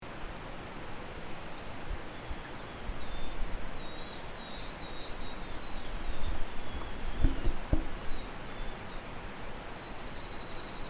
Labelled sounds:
Cinnamon Becard (Pachyramphus cinnamomeus)
- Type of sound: call, song
- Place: Liborina, Antioquia, Colombia
- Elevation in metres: 440
- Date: 2017-06-19 10:00